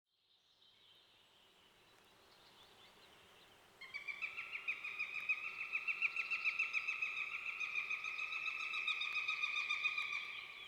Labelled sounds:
Northern Goshawk (Accipiter gentilis)
- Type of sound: call
- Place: Sätra, Undenäs, Västergötland, Sweden
- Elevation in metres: 110
- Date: 2016-06-25 00:00
- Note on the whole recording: Recorded at nest with deployed microphone Telinga SSM. The recording was made at the same time with XC347579 - XC347584